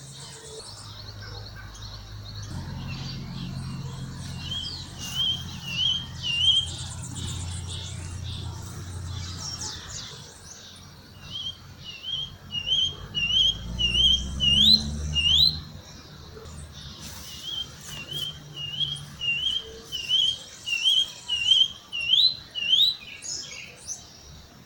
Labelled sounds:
Scrub Greenlet (Hylophilus flavipes)
- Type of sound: song